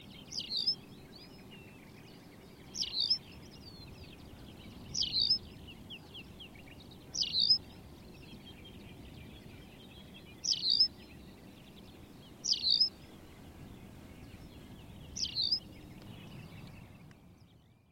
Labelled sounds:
Tawny Pipit (Anthus campestris)
- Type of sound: song
- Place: Réserve Naturelle des Coussouls de Crau, Saint Martin de Crau, Provence, France
- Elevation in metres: 20
- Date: 2021-04-20 09:00